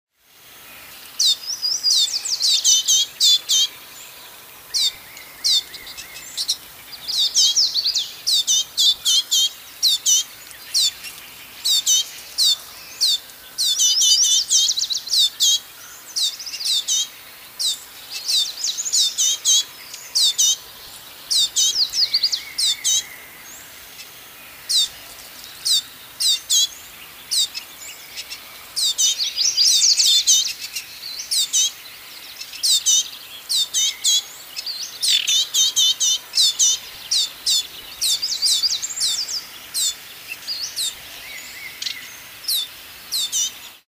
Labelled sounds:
Lesser Goldfinch (Spinus psaltria)
- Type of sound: call
- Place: Bird and Butterfly Garden, Tijuana River Valley Regional Park, San Diego Co, California, United States
- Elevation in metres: 10
- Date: 2019-06-18 11:21
- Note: an immature/female looking bird following a male around. I presumed it's a begging immature bird